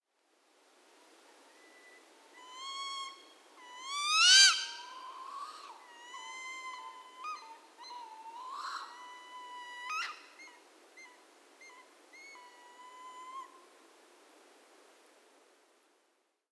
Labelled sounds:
Tawny Owl (Strix aluco)
- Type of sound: call
- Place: Gmina Uście Gorlickie (near Wysowa-Zdrój), gorlicki, Małopolskie, Poland
- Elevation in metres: 650
- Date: 2020-07-12 23:45
- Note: The same birds as XC577651. Mixed mountain forest, high pass filter 300 Hz 48 dB, ZOOM H1n